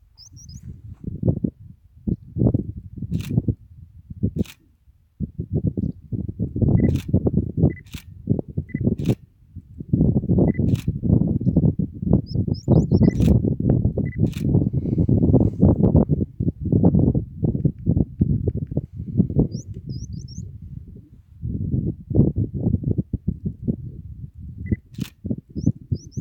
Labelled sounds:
Horned Lark (Eremophila alpestris)